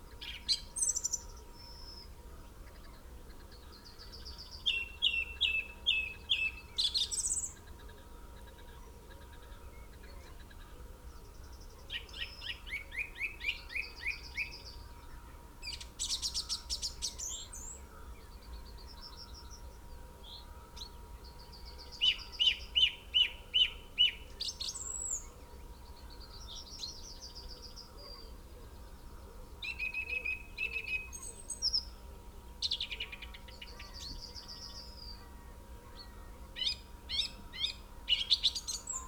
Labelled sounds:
Song Thrush (Turdus philomelos)
- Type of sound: song